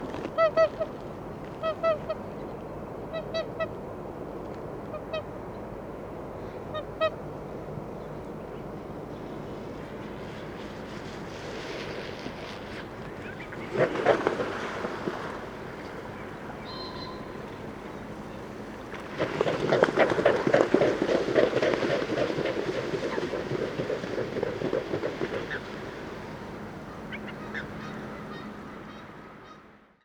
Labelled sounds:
Whooper Swan (Cygnus cygnus)
- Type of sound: call, flight call
- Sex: male
- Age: adult
- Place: Lektorsstigen (near Stockholm), Stockholm Municipality, Stockholms län, Sweden
- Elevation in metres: 20
- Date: 2023-04-30 09:30
- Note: Flying in, dispute follows with Mute Swan